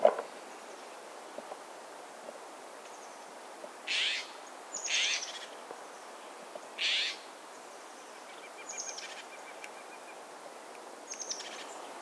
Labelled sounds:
Juniper Titmouse (Baeolophus ridgwayi)
- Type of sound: call
- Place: Wild Cow Campground, Hualapai Mtns, Mohave County, Arizona, United States
- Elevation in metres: 1900
- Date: 2015-09-06 10:00
- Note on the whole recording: Pair moving around calling. Annoying squirrel/chipmunk calling in background as well. High pass filter ran and amplified